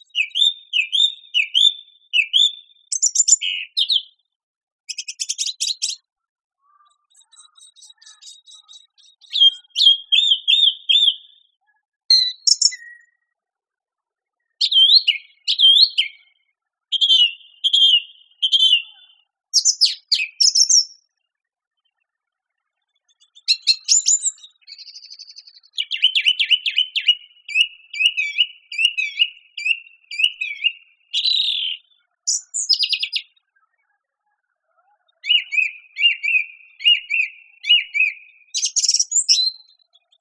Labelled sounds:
Song Thrush (Turdus philomelos)
- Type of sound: song